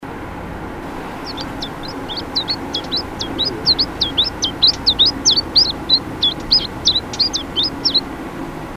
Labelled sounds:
Common Chiffchaff (Phylloscopus collybita)
- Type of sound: song
- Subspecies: tristis
- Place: saldi pond, India
- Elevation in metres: 110
- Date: 2013-01-05 13:30